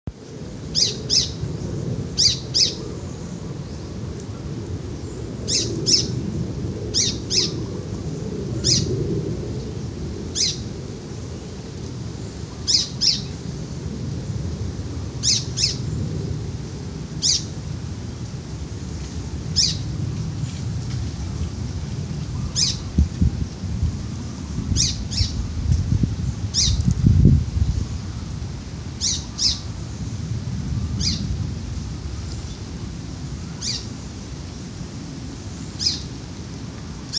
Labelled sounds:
Brown-throated Sunbird (Anthreptes malacensis)
- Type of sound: call
- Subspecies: malacensis
- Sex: female
- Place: Tambon Sai Ma, Amphoe Mueang Nonthaburi, Chang Wat Nonthaburi, Thailand
- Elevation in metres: 10
- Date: 2017-12-29 12:30
- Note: Female bird was pecking at some red shoe flowers(H. rosa-sinensis)